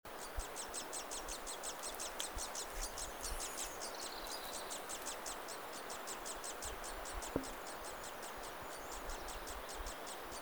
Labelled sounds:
Scottish Crossbill (Loxia scotica)
- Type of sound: begging call
- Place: Ruighe an Aitinn, Obair Neithich, Highland, Scotland, United Kingdom
- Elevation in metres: 400
- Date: 2020-05-24 12:26